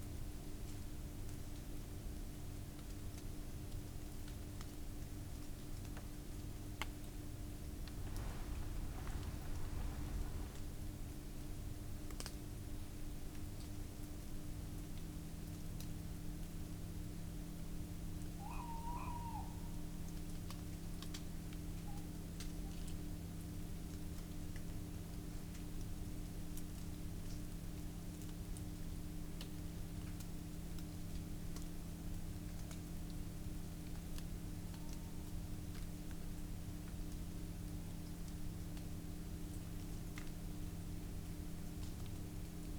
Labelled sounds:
Tawny Owl (Strix aluco)
- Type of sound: call